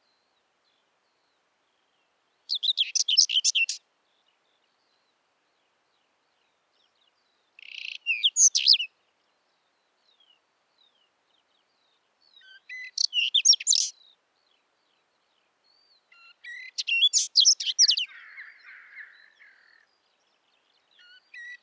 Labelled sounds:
Whinchat (Saxicola rubetra)
- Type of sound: song